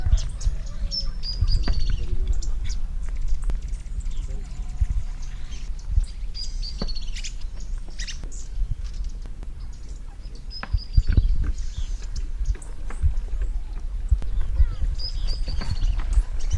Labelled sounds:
Line-cheeked Spinetail (Cranioleuca antisiensis)
- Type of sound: song?
- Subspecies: palamblae
- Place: Abra Porculla, Piura, Peru
- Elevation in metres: 2100
- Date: 2006-09-17 07:00